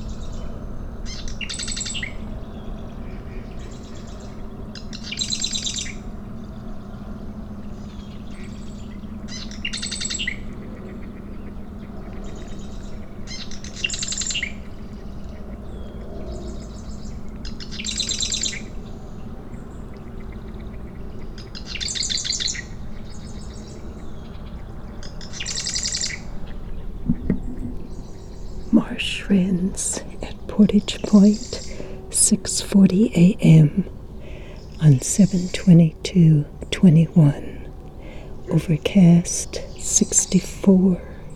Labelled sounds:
Marsh Wren (Cistothorus palustris)